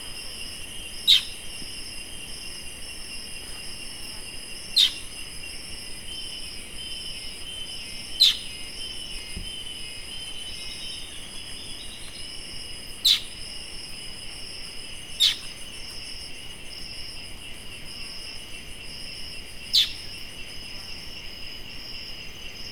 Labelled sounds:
Rufous Gnateater (Conopophaga lineata)
- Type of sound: call
- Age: adult
- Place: Parque Nacional Iguazú: Ruta 101, Argentina
- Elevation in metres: 220
- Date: 2022-12-09 08:32
- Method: in the hand
- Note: Dos individuos en el sotobosque de la selva. De fondo se escucha el canto de la otra ave a los 0,9 segundos. Two birds in the undergrowth of the jungle. In the background the song of the other bird is heard at 9 seconds